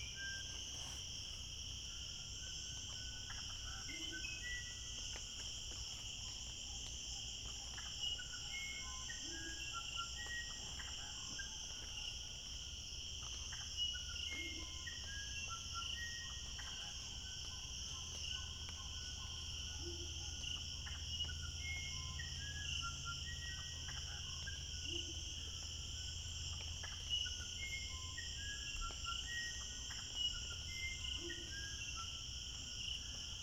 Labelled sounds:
Musician Wren (Cyphorhinus arada)
- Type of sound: song